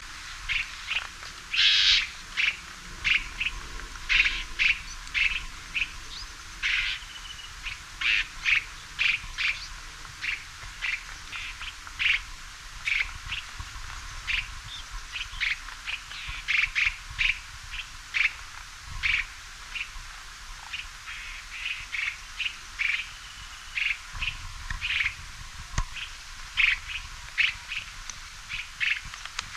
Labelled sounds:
Bewick's Wren (Thryomanes bewickii)